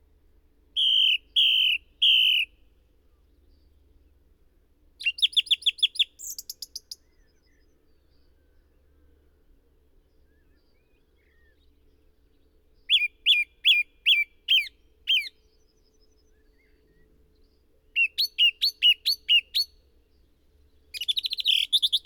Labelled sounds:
Song Thrush (Turdus philomelos)
- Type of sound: song